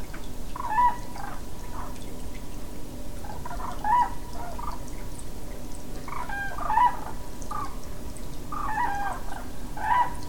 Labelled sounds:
Common Crane (Grus grus)